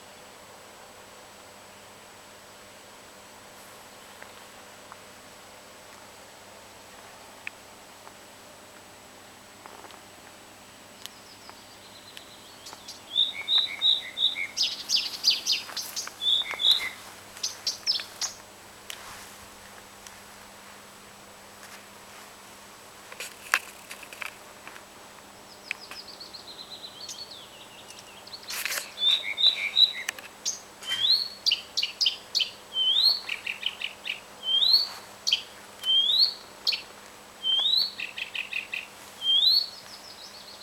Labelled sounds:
Blyth's Reed Warbler (Acrocephalus dumetorum)
- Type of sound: song